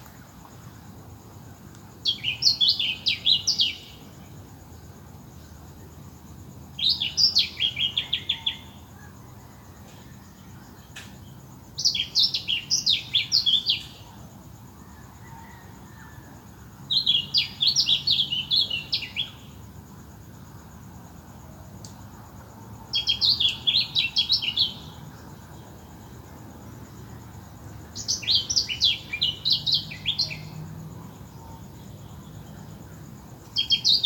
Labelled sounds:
Lemon-bellied Flyrobin (Microeca flavigaster)
- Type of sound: dawn song